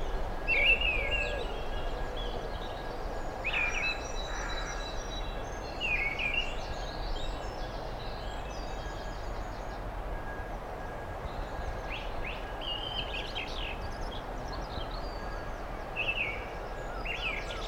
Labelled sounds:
Mistle Thrush (Turdus viscivorus)
- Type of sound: song